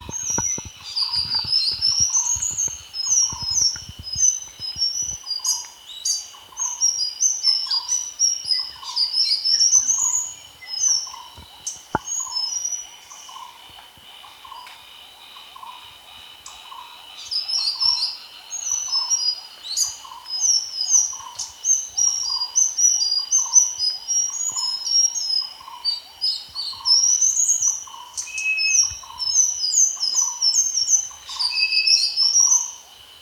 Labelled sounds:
Rufous-browed Flycatcher (Anthipes solitaris)
- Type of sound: song
- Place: Danau Ranau, Bukit Barisan Selatan NP, Lampung, Sumatra, Indonesia
- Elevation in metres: 1600
- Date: 2009-09-10